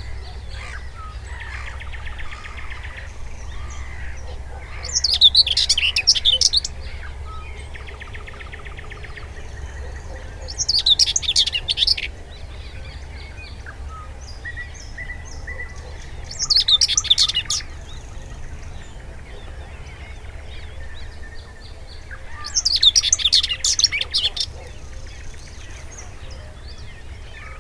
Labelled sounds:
Common Whitethroat (Curruca communis)
- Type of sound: song